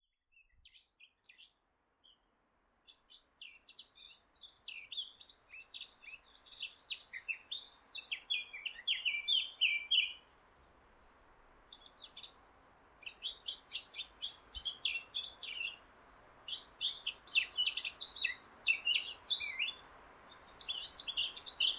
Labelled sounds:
Eurasian Blackcap (Sylvia atricapilla)
- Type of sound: song
- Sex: male
- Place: Sarnico, Provincia di Bergamo, Lombardia, Italy
- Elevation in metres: 200
- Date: 2023-02-17 11:30